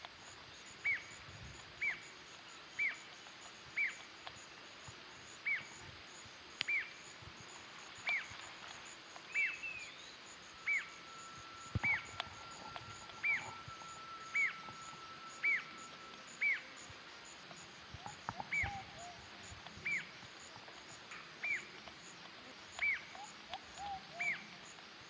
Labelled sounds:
Paradise Jacamar (Galbula dea)